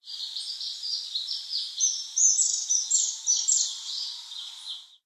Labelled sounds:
Black-capped Tyrannulet (Phyllomyias nigrocapillus)
- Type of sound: song
- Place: Abra Patricia road, San Martín, Peru
- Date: 2008-01-05 08:30
- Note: ID certainty 100%. (Archiv. tape 526 side A track 125 seq. A)